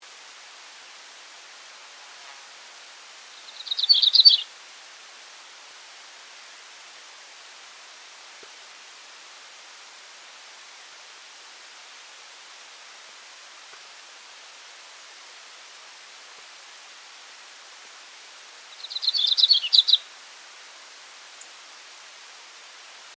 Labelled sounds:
Black-throated Grey Warbler (Setophaga nigrescens)
- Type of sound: song
- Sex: male
- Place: Desatoya Range, Churchill County, Nevada, United States
- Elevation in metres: 2000
- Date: 2017-07-04 06:00
- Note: Singing from a large pinyon tree about 15ft above me. Amplified and high pass filter with Audacity